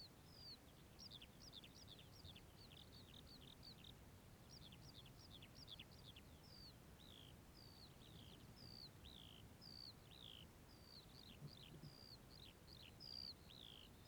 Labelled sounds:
Eurasian Skylark (Alauda arvensis)
- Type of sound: song